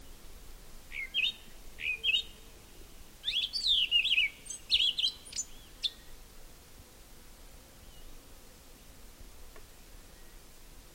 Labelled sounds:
Yellow-legged Thrush (Turdus flavipes)
- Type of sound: song
- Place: La Playa de Belen, ANUC Los Estoraques, Sector Piritama, Norte de Santander, Colombia
- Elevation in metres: 1650
- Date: 2005-06-24 8:45